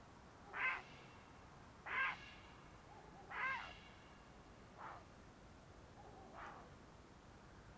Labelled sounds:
Grey Heron (Ardea cinerea)
- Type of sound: nocturnal flight call
- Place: Gmina Rydzyna (near Dąbcze), leszczyński, Greater Poland Voivodeship, Poland
- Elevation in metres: 90
- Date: 2021-09-03 02:44